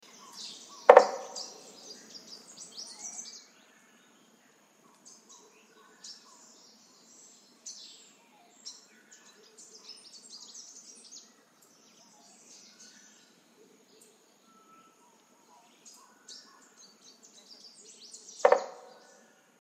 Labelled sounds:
Pale-billed Woodpecker (Campephilus guatemalensis)
- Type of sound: drumming
- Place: Santa Rosa National Park, Costa Rica
- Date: 2006-05-01